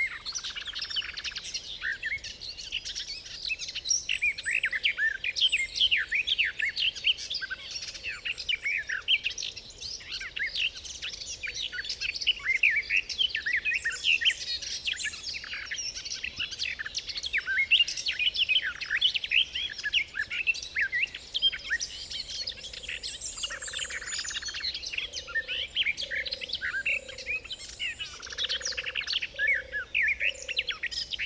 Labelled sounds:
Garden Warbler (Sylvia borin)
- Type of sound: song